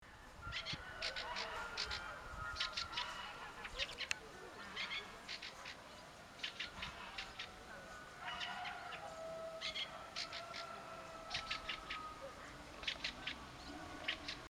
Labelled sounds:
Fieldfare (Turdus pilaris)
- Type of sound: song
- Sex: male
- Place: Toky, Pidvolochys'kyi district, Ternopil's'ka oblast, Ukraine
- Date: 2019-03-17 12:42